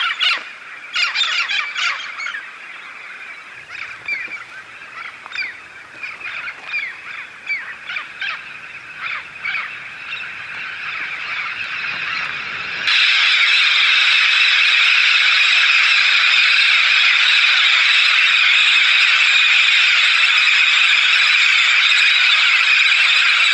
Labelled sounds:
Red-spectacled Amazon (Amazona pretrei)
- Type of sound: flight call